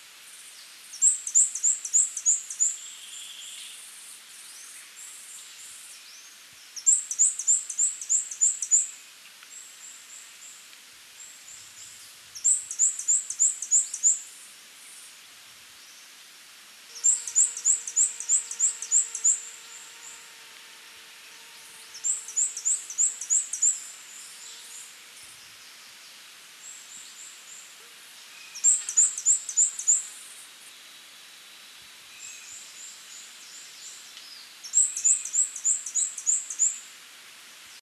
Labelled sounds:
White-chinned Sapphire (Chlorestes cyanus)
- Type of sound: song